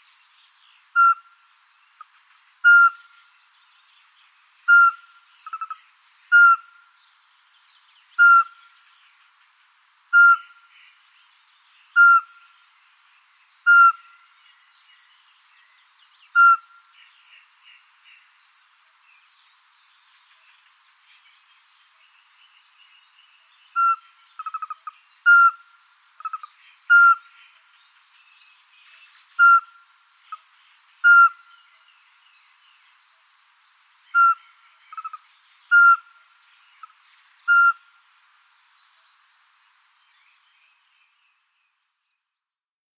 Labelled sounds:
Eurasian Pygmy Owl (Glaucidium passerinum)
- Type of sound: song